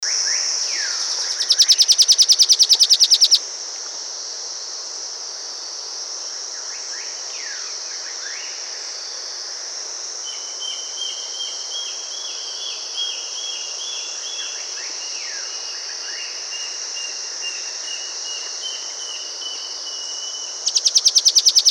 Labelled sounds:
Beautiful Nuthatch (Sitta formosa)
- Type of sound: song
- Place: Yongkala side-valley, Bhutan
- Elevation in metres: 1500
- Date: 2019-11-16 06:33
- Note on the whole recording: Dawn song, if you wish. Single bird at top of a long snag, way above the canopy, appears to be its first thing to do in the morning. Nearby roost. Short performance, which is easily missed